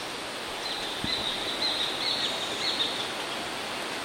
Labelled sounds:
Grey-rumped Treeswift (Hemiprocne longipennis)
- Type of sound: flight call
- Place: Cikaniki Research Station, Gunung Halimun Salak NP, Nanggung, Bogor, Jawa Barat, Indonesia
- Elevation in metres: 1100
- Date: 2015-04-26 08:30